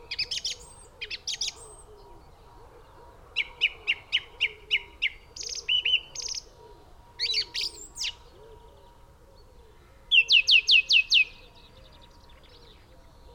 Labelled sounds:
Song Thrush (Turdus philomelos)
- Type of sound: song